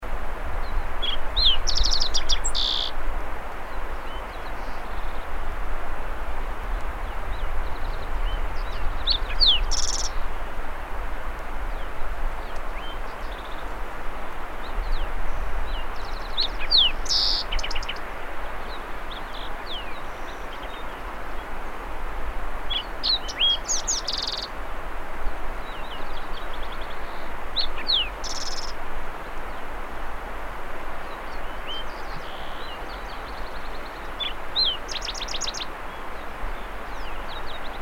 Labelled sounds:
Green-tailed Towhee (Pipilo chlorurus)
- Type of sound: song
- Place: Red Table Mtn Rd, White River National Forest (near Basalt), Eagle County, Colorado, United States
- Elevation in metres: 2700
- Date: 2013-06-09 21:00